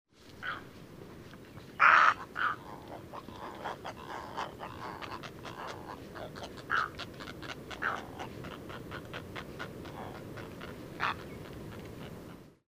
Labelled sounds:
Dimorphic Egret (Egretta dimorpha)
- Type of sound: call
- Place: Nosy Ve, Toliara, Madagascar
- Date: 2012-10-18 09:00